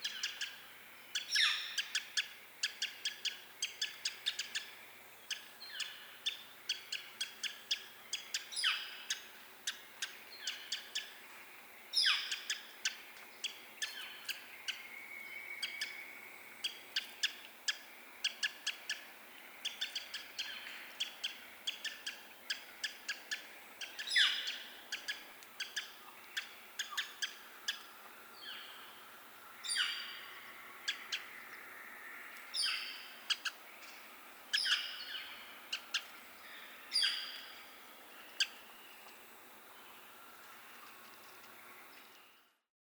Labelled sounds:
Winter Wren (Troglodytes hiemalis)
- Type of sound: call